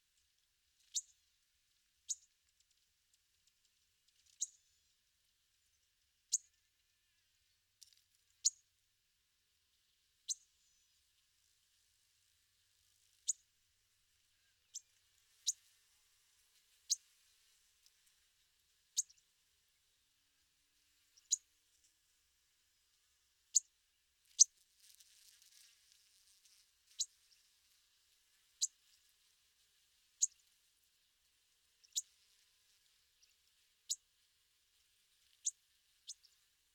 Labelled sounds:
Virginia's Warbler (Leiothlypis virginiae)
- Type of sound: call